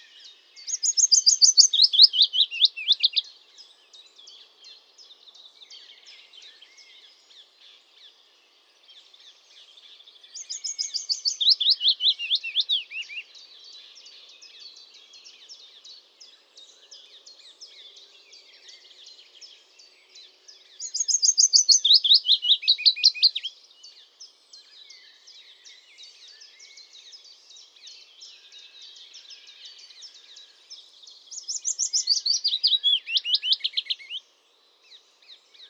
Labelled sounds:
Willow Warbler (Phylloscopus trochilus)
- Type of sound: song